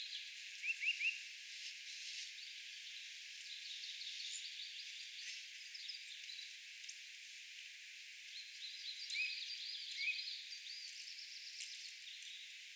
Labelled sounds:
Eurasian Nuthatch (Sitta europaea)
- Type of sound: call
- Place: Baikal Ringing Station, Tankhoy, Irkutsk, Russian Federation
- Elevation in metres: 440
- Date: 2018-05-30 15:26